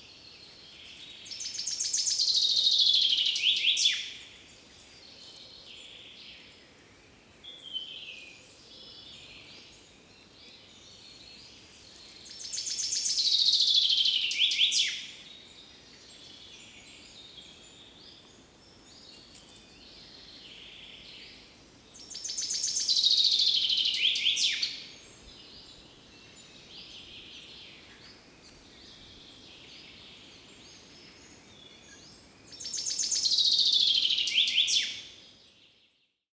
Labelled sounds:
Common Chaffinch (Fringilla coelebs)
- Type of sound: song